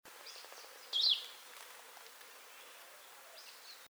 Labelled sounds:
Painted Whitestart (Myioborus pictus)
- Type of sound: call
- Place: Madera Canyon, Santa Cruz Co., Arizona, United States
- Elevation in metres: 1500
- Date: 2014-08-25 09:30
- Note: Natural call from one of two foraging actively on trunk of oak in mid-story of oak-dominated canyon